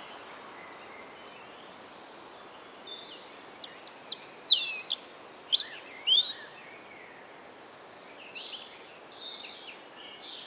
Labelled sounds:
European Robin (Erithacus rubecula)
- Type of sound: song